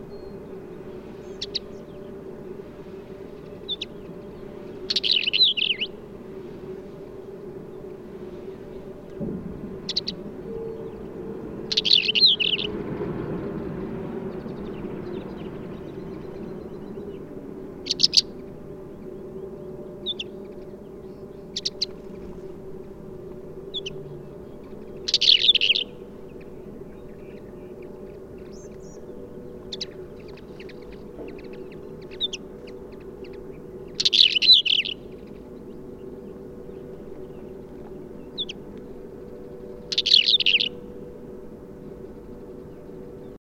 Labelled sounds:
Western Black-eared Wheatear (Oenanthe hispanica)
- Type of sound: song